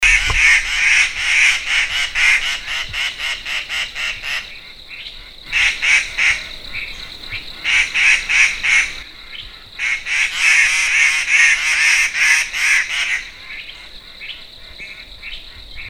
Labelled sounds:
Grey Treepie (Dendrocitta formosae)
- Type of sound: call
- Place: Mongar, Mongar, Bhutan
- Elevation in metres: 1600
- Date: 2019-03-22 10:00
- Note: Common in Mongar